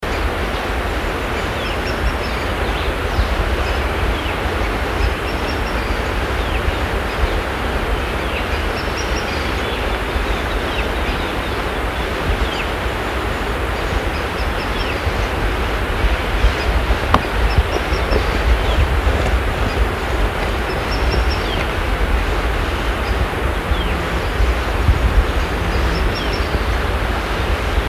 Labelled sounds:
Plumbeous-crowned Tyrannulet (Phyllomyias plumbeiceps)
- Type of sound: dawn song
- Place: Zamora-Chinchipe: near Panguri, Ecuador
- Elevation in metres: 1700
- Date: 2006-09-24 06:04